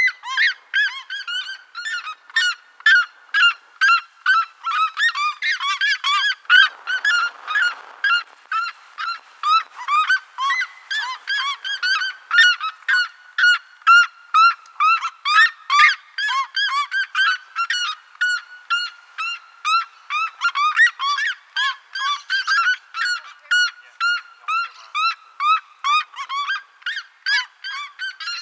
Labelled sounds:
Red-legged Seriema (Cariama cristata)
- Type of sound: song